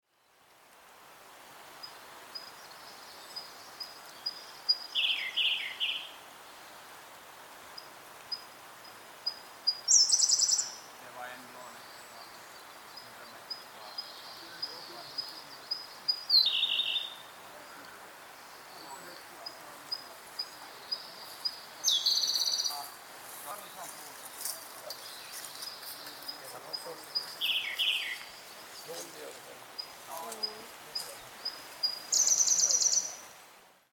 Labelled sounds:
Siberian Blue Robin (Larvivora cyane)
- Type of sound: song
- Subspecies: cyane
- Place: Slyudyansky District, Irkutskaya oblast, Russian Federation
- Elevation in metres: 500
- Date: 2010-06-02 09:00